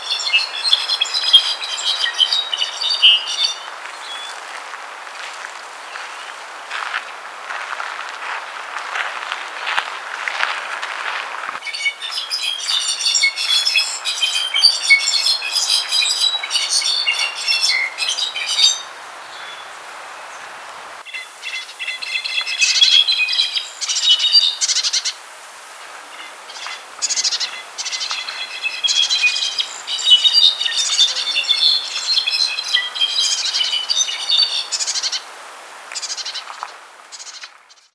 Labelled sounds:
Brown-backed Solitaire (Myadestes occidentalis)
- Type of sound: song